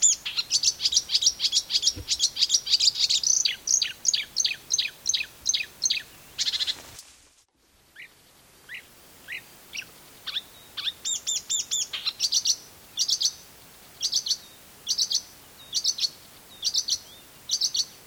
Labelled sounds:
Marsh Warbler (Acrocephalus palustris)
- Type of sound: song